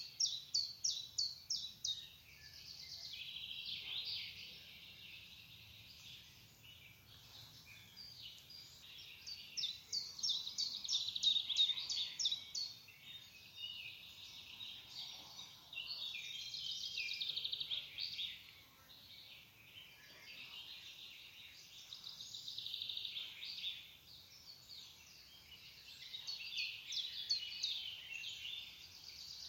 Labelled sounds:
Common Chiffchaff (Phylloscopus collybita)
- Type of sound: song